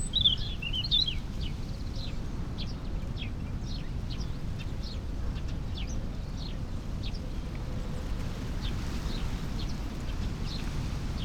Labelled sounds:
European Robin (Erithacus rubecula)
- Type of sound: song